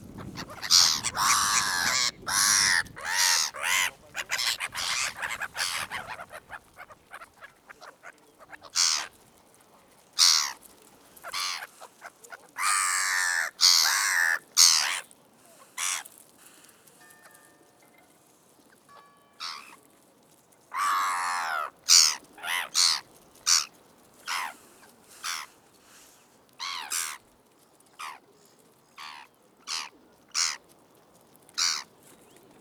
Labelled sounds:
Black-headed Gull (Chroicocephalus ridibundus)
- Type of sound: call
- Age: adult, juvenile
- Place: Paris, Arrondissement de Paris, Île-de-France, France
- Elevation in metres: 50
- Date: 2019-12-21 10:30
- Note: Group of BHG begging from passers-by in a public park, one BHG attempting to shoo the others away. Distance: 1-5m Equipment: Olympus LS-11 (internal mics) Edits: -6dB high-pass filter at 400 Hz